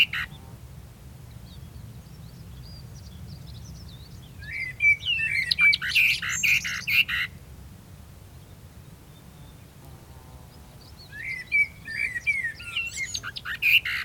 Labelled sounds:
Western Orphean Warbler (Curruca hortensis)
- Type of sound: song